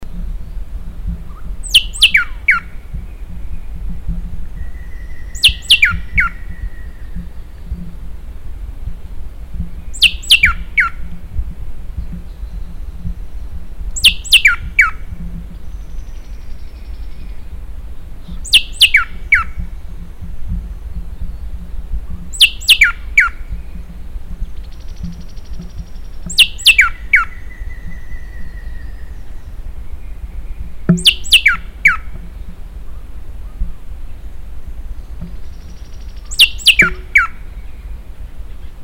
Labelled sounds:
Long-billed Wren (Cantorchilus longirostris)
- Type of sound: song
- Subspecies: longirostris
- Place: Serra do Mar State Park. Curucutú, Brazil
- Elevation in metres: 800
- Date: 2010-10-12 07:00